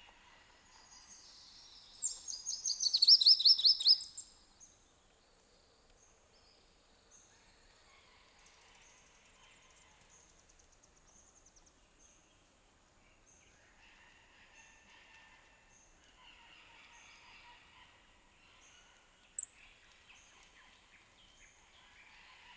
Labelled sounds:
Olive-capped Warbler (Setophaga pityophila)
- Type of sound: song